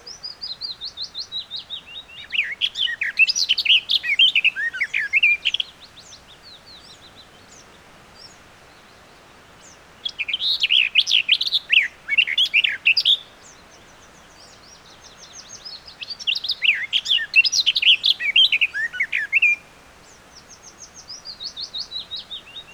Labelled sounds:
Garden Warbler (Sylvia borin)